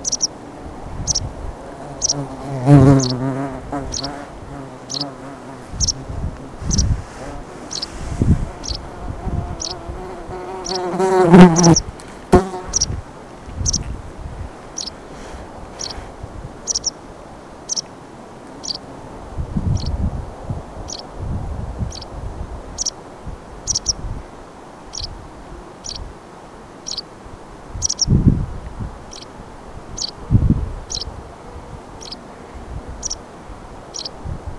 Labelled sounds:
White Wagtail (Motacilla alba)
- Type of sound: alarm call